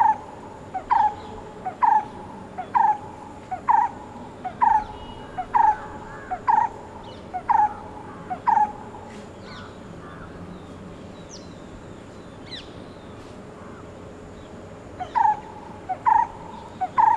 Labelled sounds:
Brown-headed Barbet (Psilopogon zeylanicus)